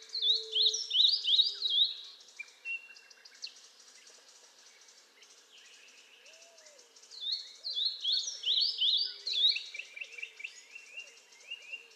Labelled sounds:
Red-breasted Chat (Granatellus venustus)
- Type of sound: song